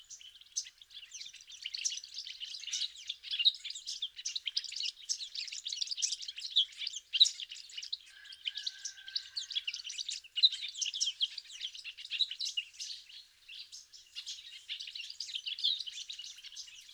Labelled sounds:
Elegant Euphonia (Chlorophonia elegantissima)
- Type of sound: song
- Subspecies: elegantissima
- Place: San Augustin Etla, camino al bosque, Mexico
- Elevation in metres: 1900
- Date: 2020-12-19 10:00